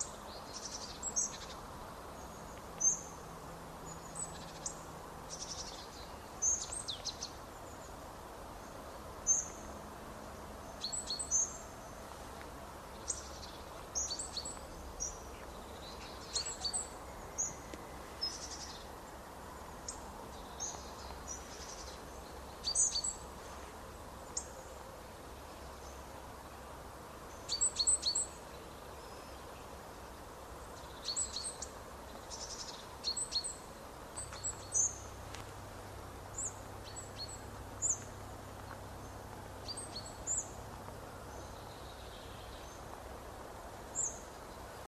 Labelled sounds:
Hawfinch (Coccothraustes coccothraustes)
- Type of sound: call